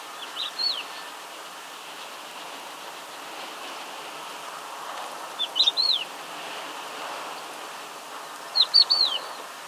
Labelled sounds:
Thekla's Lark (Galerida theklae)
- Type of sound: flight call
- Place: Port-Vendres, Pyrénées-Orientales, Occitanie, France
- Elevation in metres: 50
- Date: 2018-05-20 06:30